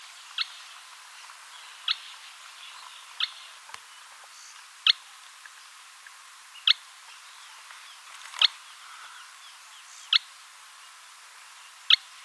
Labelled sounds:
Red-chested Goshawk (Accipiter toussenelii)
- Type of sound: call, flight call, song
- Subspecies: macroscelides
- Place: Bouna, Savanes, Ivory Coast
- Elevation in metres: 200
- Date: 2018-01-24 07:30
- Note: one bird in display flight high above savannah constantly giving this call